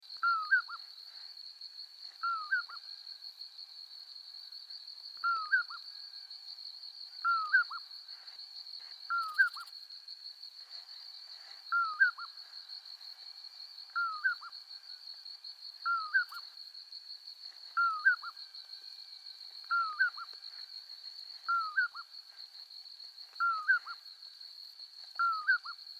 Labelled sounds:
Common Poorwill (Phalaenoptilus nuttallii)
- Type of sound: song
- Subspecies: adustus
- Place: Leslie Canyon National Wildlife Refuge, Cochise County, Arizona, United States
- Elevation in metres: 1400
- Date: 2021-08-21 23:49